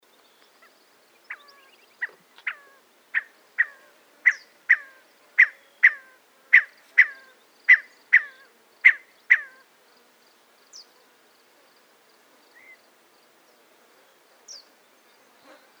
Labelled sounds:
Scaled Quail (Callipepla squamata)
- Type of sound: call, song
- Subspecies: pallida
- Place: Round Valley, Chiricahua Mountains, Cochise Co., Arizona, United States
- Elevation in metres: 1300
- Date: 2013-08-02 08:37